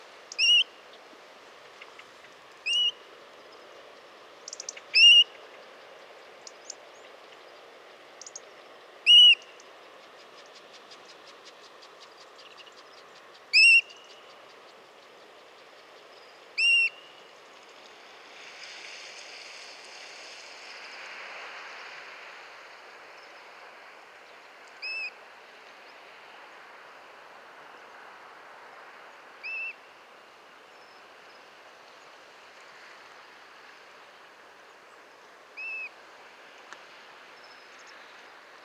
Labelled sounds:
European Golden Plover (Pluvialis apricaria)
- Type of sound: flight call
- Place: Île-de-Sein, Finistère, Bretagne, France
- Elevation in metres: 0
- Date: 2021-09-24 08:30